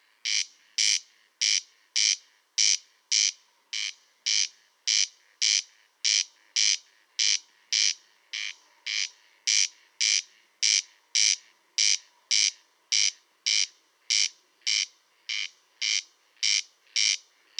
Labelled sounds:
Corn Crake (Crex crex)
- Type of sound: song
- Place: Tiercé, Maine-et-Loire, Pays de la Loire, France
- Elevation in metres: 20
- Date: 2019-05-25 02:00